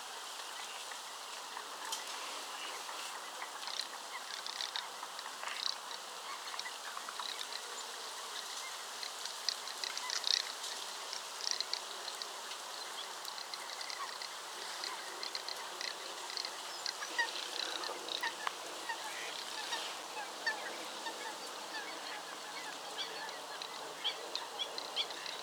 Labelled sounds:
Garganey (Spatula querquedula)